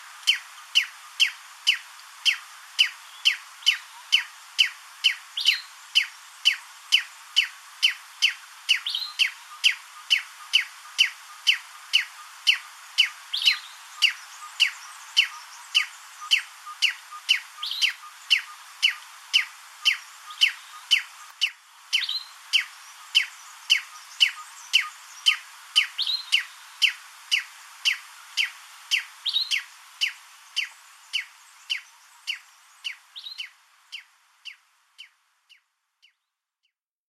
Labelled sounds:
Black-backed Puffback (Dryoscopus cubla)
- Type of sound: call
- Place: Bathurst, Eastern Cape, South Africa
- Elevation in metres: 240
- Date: 2015-06-13 09:22